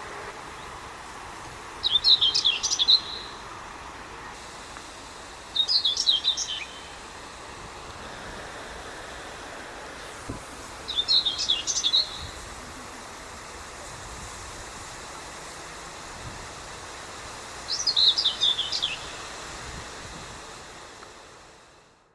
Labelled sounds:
Common Whitethroat (Curruca communis)
- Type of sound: song